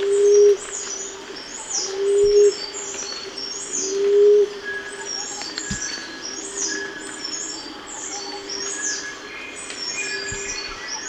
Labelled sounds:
Common Emerald Dove (Chalcophaps indica)
- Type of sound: call